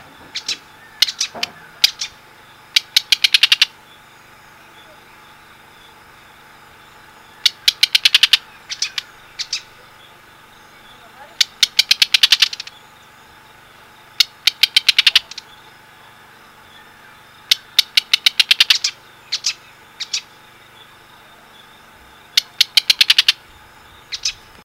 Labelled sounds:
Malagasy Brush Warbler (Nesillas typica)
- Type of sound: call